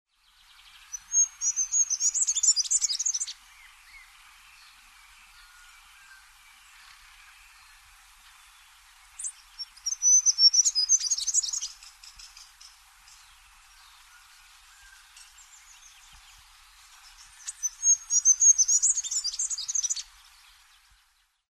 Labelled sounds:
Bluish Flowerpiercer (Diglossa caerulescens)
- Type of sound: Song
- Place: Bogota, Quebrada la Vieja, Colombia
- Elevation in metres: 2900
- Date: 2002-12-12 06:00
- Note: Very characteristic of High Andean Forest. Likes Clusia